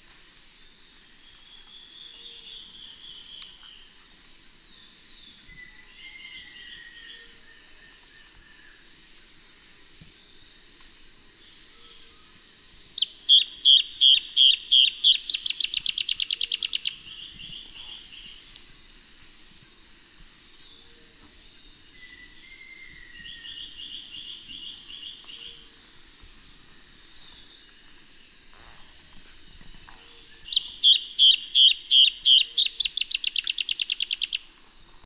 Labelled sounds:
Striated Antbird (Drymophila devillei)
- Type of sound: song